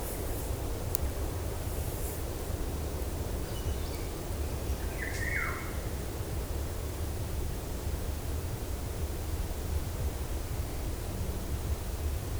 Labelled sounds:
Eurasian Golden Oriole (Oriolus oriolus)
- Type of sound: song